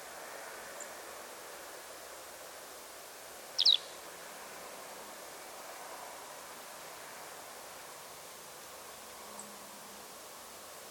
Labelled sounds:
Eurasian Skylark (Alauda arvensis)
- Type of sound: nocturnal flight call
- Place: Premià de Mar, Spain
- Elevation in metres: 0
- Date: 2020-11-11 01:00